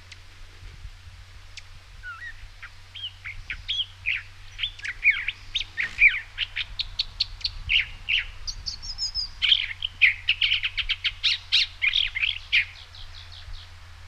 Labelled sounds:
California Thrasher (Toxostoma redivivum)
- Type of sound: song